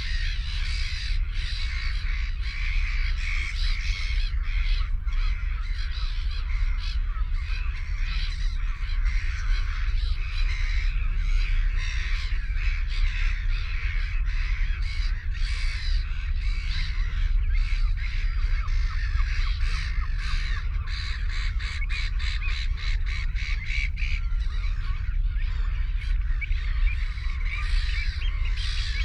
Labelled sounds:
Black-headed Gull (Chroicocephalus ridibundus)
- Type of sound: call